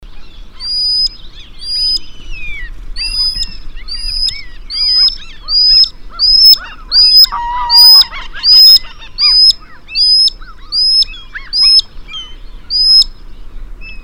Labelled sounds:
Common Sandpiper (Actitis hypoleucos)
- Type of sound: call, song
- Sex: male
- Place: Dervaig, Argyll and Bute, Scotland, United Kingdom
- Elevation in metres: 0
- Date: 2009-04-26 09:06